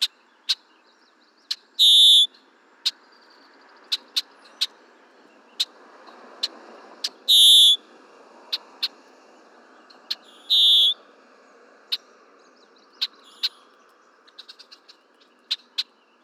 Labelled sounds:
Red-winged Blackbird (Agelaius phoeniceus)